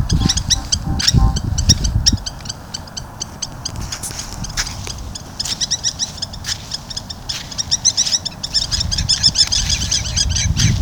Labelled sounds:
Spur-winged Lapwing (Vanellus spinosus)